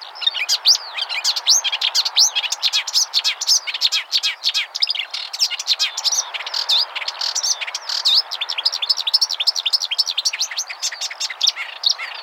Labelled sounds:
Marsh Warbler (Acrocephalus palustris)
- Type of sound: song